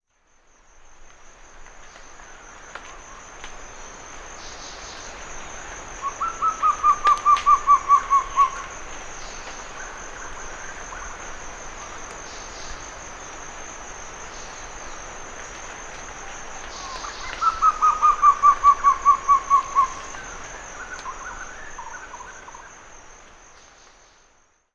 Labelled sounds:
Diard's Trogon (Harpactes diardii)
- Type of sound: song
- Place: Ulu Segama, Sabah, Borneo, Malaysia
- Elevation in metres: 300